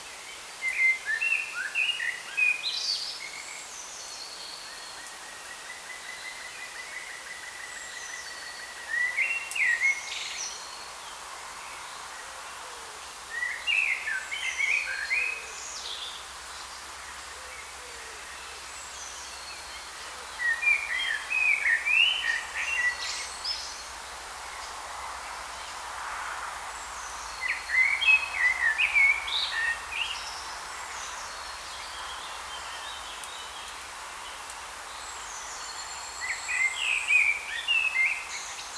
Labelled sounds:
Common Blackbird (Turdus merula)
- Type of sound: song
- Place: Galez, Hautes-Pyrénées, Occitanie, France
- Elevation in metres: 480
- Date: 2021-05-12 06:07